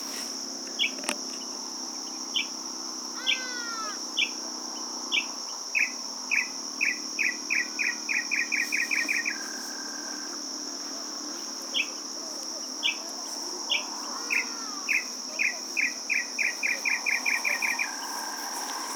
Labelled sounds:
White-winged Swamp Warbler (Bradypterus carpalis)
- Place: Sheema (near Lukondo), Wilaya ya Sheema, Mkoa wa Magharibi, Uganda
- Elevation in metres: 1500
- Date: 2023-05-04 16:30